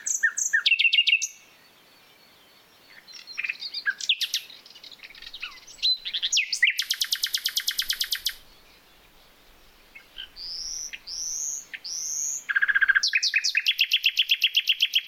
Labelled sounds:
Common Nightingale (Luscinia megarhynchos)
- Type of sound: song